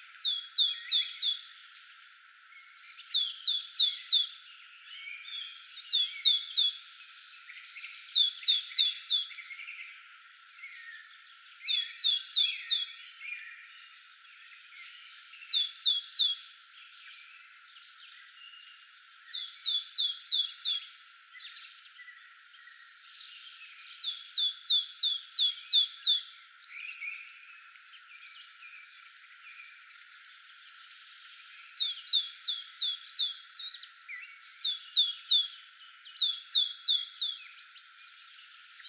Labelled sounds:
Great Tit (Parus major)